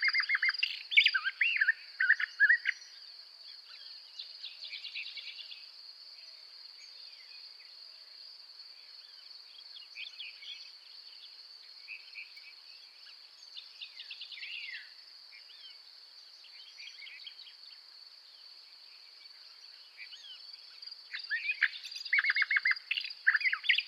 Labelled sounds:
Curve-billed Thrasher (Toxostoma curvirostre)
- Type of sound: song